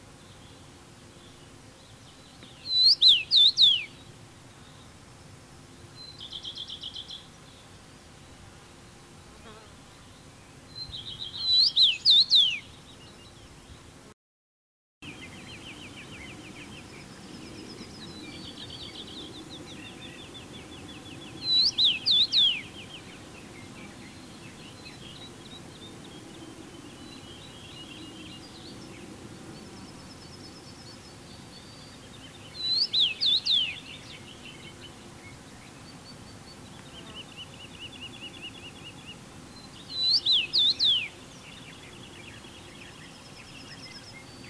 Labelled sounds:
Common Rosefinch (Carpodacus erythrinus)
- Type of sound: song